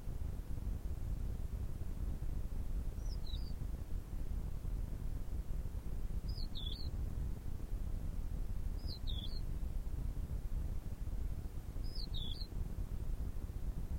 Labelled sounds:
Rufous-naped Lark (Mirafra africana)
- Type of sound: song